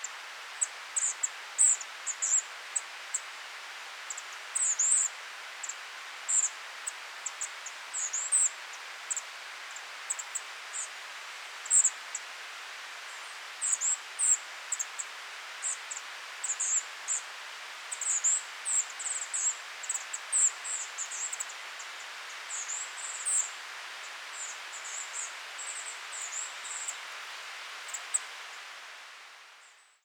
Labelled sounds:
Madeira Firecrest (Regulus madeirensis)
- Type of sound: call